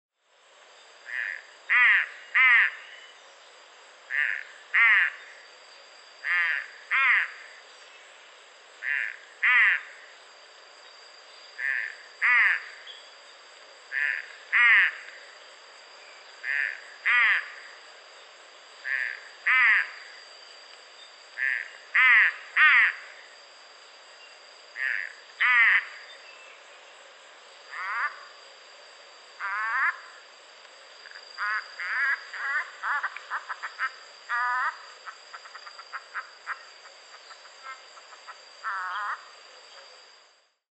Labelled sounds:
Broad-billed Roller (Eurystomus glaucurus)
- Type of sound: call
- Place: Lukusuzi NP, Eastern province, Zambia
- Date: 2017-12-07 17:30